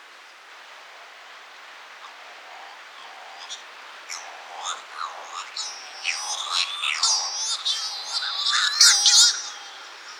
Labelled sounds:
Scopoli's Shearwater (Calonectris diomedea)